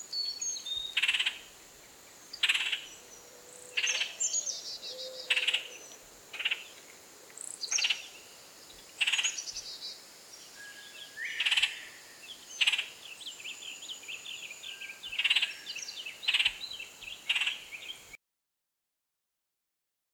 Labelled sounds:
Red-headed Woodpecker (Melanerpes erythrocephalus)
- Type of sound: call